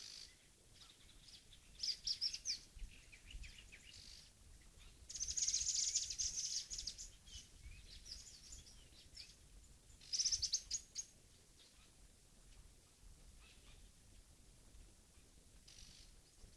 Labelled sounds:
Bar-winged Flycatcher-shrike (Hemipus picatus)
- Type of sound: song
- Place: Bargur range, Erode, Tamil Nadu, India
- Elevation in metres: 1074
- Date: 2013-03-01 08:00
- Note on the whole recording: The song was recorded in a stream forest near Bargur in Erode district